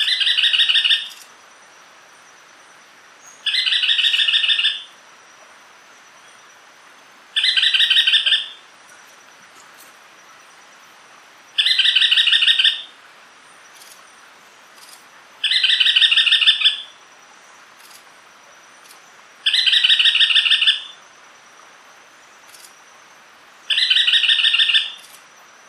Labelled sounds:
White-eyed Foliage-gleaner (Automolus leucophthalmus)
- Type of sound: song